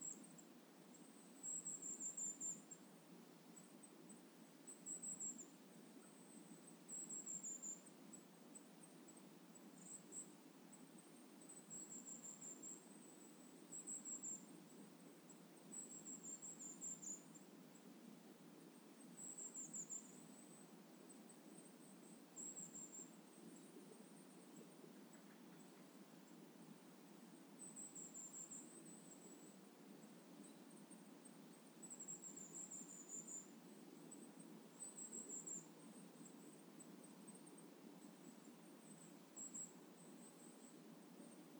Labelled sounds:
Goldcrest (Regulus regulus)
- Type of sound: call